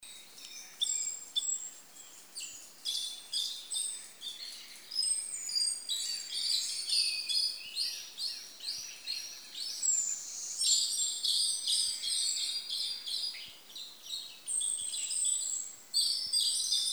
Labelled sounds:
Blacksmith Thrush (Turdus subalaris)
- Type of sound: song
- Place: Itatiaia National Park - Donati Hotel, Brazil
- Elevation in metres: 950
- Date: 2010-10-23 11:02